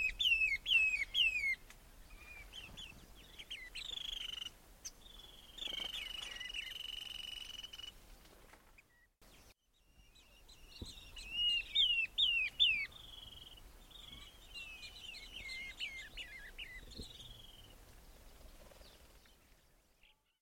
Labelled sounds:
Fulvous Babbler (Argya fulva)